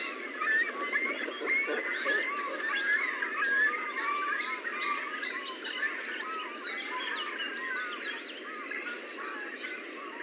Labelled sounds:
Great Cormorant (Phalacrocorax carbo)